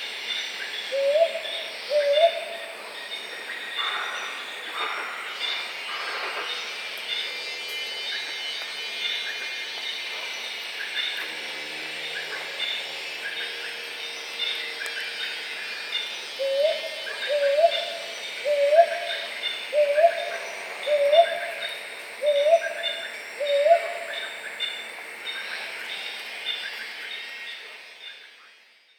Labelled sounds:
Brown Hawk-Owl (Ninox scutulata)
- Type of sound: song